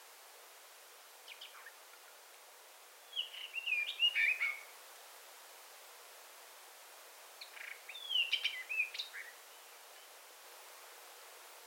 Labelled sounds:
Little Rock Thrush (Monticola rufocinereus)
- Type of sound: song